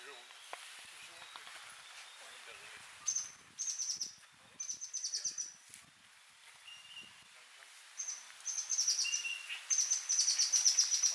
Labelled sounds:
Yellowhead (Mohoua ochrocephala)
- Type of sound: call
- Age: adult
- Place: Oban, Southland District, Southland, New Zealand
- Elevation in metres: 30
- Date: 2022-12-12 14:00
- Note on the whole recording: Single individual calling from trees near trail